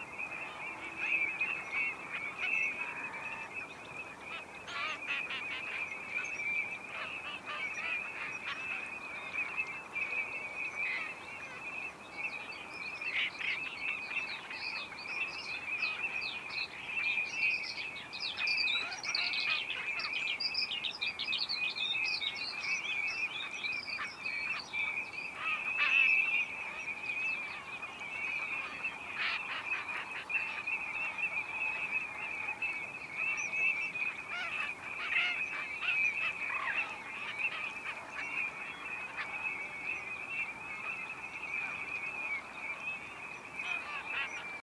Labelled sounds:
Eurasian Teal (Anas crecca)
- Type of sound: call